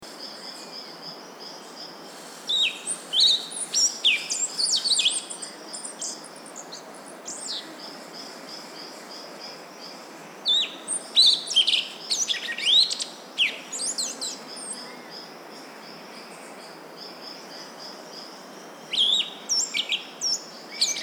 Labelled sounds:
Yellow-legged Thrush (Turdus flavipes)
- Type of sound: song
- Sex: male
- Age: adult
- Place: Reserva Biológica do Tinguá, Nova Iguaçu, RJ, Brazil
- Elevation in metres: 450
- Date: 2020-10-23 09:00